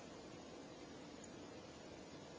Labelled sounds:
Song Thrush (Turdus philomelos)
- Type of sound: flight call
- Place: Lekkerkerk, Nederlek, Zuid-Holland, Netherlands
- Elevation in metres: -2
- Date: 2019-09-21 05:06